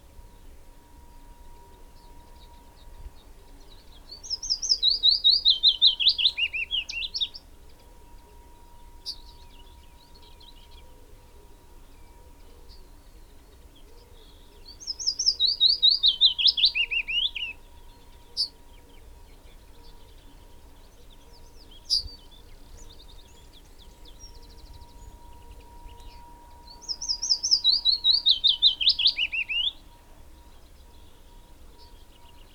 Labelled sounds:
Willow Warbler (Phylloscopus trochilus)
- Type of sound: song